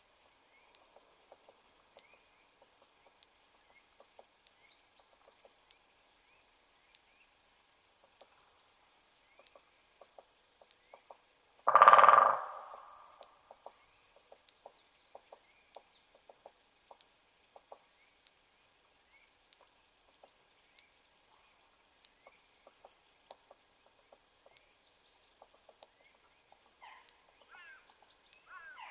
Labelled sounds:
Great Spotted Woodpecker (Dendrocopos major)